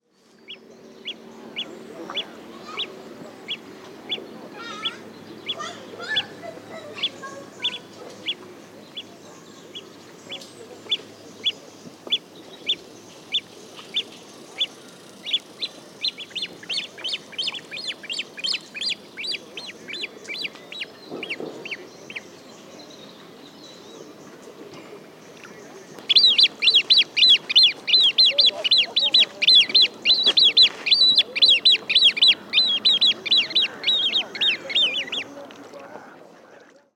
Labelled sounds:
Great Crested Grebe (Podiceps cristatus)
- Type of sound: call
- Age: juvenile
- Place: Arrondissement de Redon (near Bain-de-Bretagne), Ille-et-Vilaine, Bretagne, France
- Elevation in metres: 70
- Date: 2023-09-30 16:11